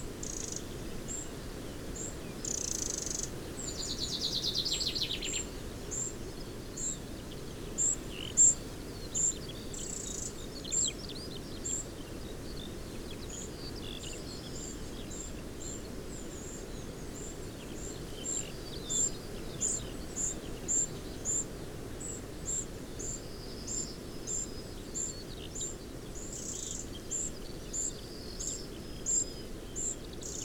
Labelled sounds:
Eurasian Wren (Troglodytes troglodytes)
- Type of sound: call